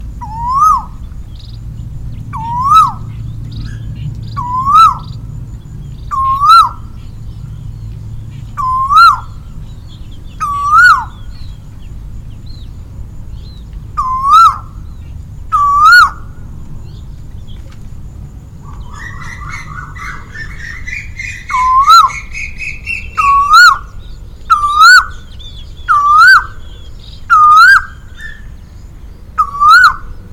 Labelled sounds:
Asian Koel (Eudynamys scolopaceus)
- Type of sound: call
- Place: Lat Krabang, Thailand
- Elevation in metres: 0
- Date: 2019-12-29 07:00